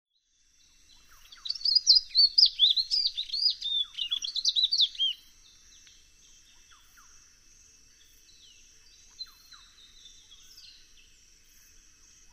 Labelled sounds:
Green Crombec (Sylvietta virens)
- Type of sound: song
- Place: Bobiri Butterfly Reserve, Ghana
- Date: 2022-03-20 07:00
- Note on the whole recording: Long song phrase